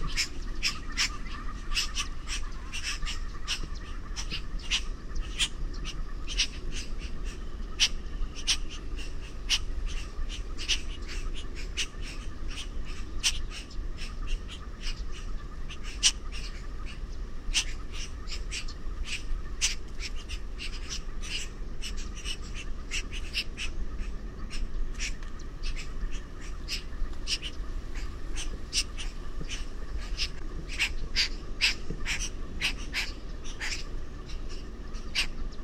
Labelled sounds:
Band-backed Wren (Campylorhynchus zonatus)
- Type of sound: call